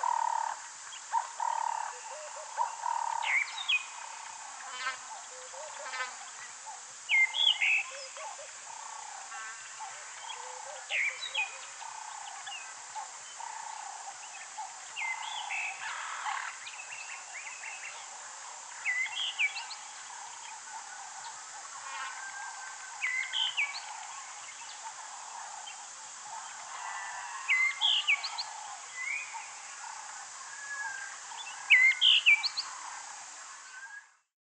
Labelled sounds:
Groundscraper Thrush (Turdus litsitsirupa)
- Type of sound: song